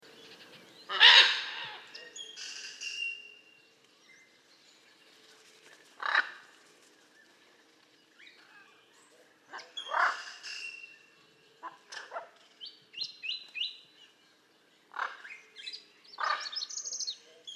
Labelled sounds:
Military Macaw (Ara militaris)
- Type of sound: call
- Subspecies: mexicanus
- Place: Panuco Road, Sinaloa, Mexico
- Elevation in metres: 600
- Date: 2019-04-22 08:17
- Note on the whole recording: three birds that landed close by and departed again; much gain adjustment to deal with that; or A. m. sheffleri